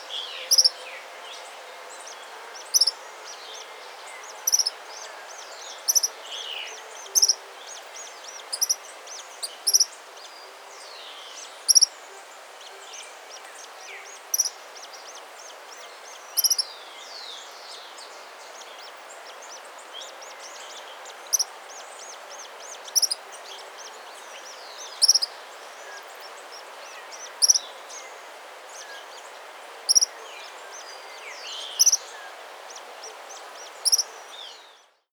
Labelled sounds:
Common Tody-Flycatcher (Todirostrum cinereum)
- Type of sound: call
- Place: Ukuku Rural Lodge, Juntas, Ibague, Tolima, Colombia @ (4.5585, -75.3275), Colombia
- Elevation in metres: 1900
- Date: 2020-07-13 08:30